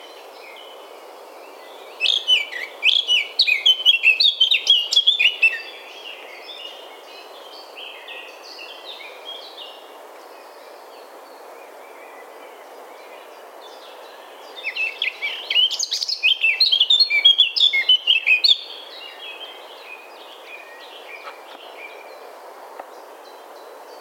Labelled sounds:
Eurasian Blackcap (Sylvia atricapilla)
- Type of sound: song
- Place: Augsburg, Stadtwald, near Lech km: 49, 6, Germany
- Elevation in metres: 500
- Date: 2014-07-01 07:30
- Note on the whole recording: in mixed forest - same bird as XC184685, XC184686